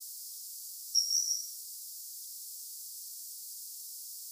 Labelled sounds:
Common Kingfisher (Alcedo atthis)
- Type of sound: call
- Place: Siebentischwald, Augsburg, Bavarian Swabia, Bavaria, Germany
- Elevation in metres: 500
- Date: 2014-07-24 13:00
- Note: in mixed forest near a little creek - sound was trapped - ID belongs to XC188954 ,955, 956, 957,958, 959